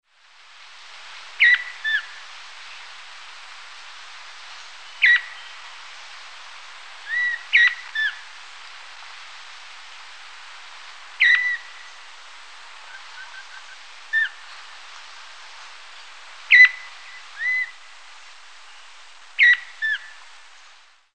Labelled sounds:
Large-headed Flatbill (Ramphotrigon megacephalum)
- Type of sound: song
- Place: PP Urugua-i, Misiones, Argentina